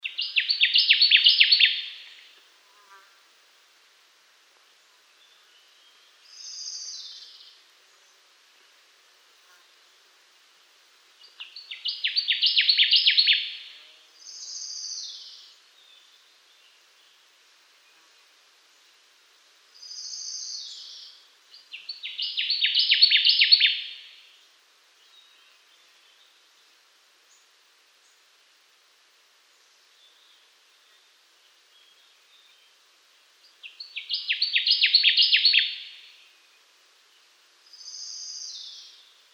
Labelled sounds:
Connecticut Warbler (Oporornis agilis)
- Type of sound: song
- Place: Jackfish Lake Road, near Chetwynd, British Columbia, Canada
- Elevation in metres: 700
- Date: 2014-06-19 11:37